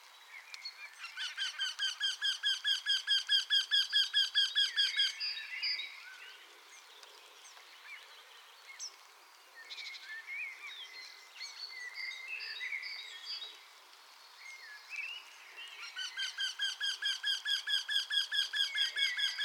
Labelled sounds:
Eurasian Wryneck (Jynx torquilla)
- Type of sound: song